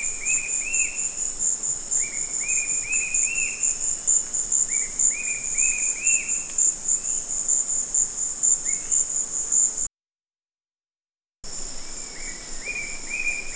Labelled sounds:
Bright-rumped Attila (Attila spadiceus)
- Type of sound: song